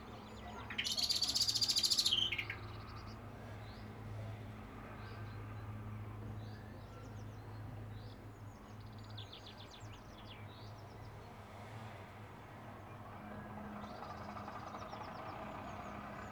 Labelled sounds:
Common Blackbird (Turdus merula)
- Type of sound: song